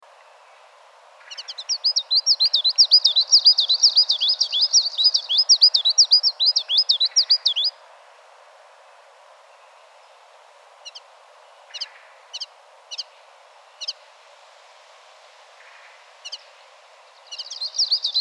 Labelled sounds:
Common Chiffchaff (Phylloscopus collybita)
- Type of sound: song
- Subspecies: tristis
- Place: Shapsha, Khanty-Mansiyskiy Autonomous Okrug, Russia, Russian Federation
- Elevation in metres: 100
- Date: 2009-06-15 06:24
- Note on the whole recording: So different from nominate collybita